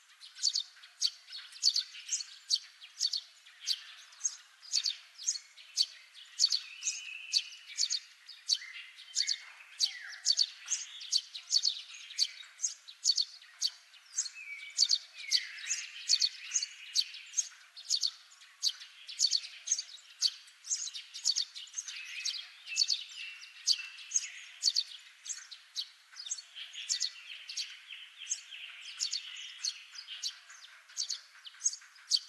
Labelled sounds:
Eurasian Tree Sparrow (Passer montanus)